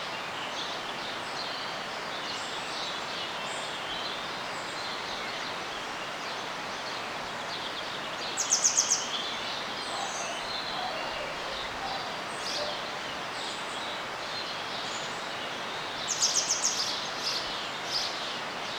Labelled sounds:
Grey Wagtail (Motacilla cinerea)
- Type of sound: song